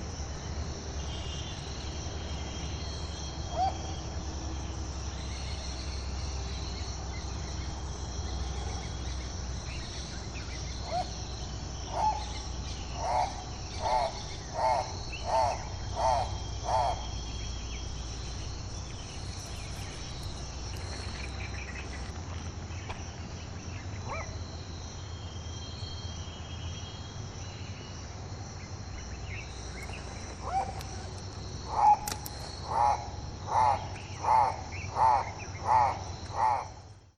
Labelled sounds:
Schalow's Turaco (Tauraco schalowi)
- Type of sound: call